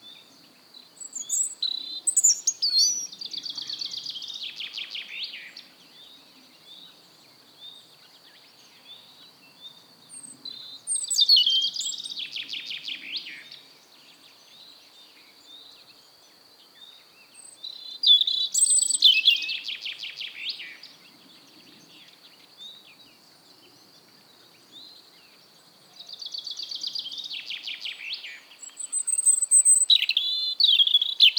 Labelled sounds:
European Robin (Erithacus rubecula)
- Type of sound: song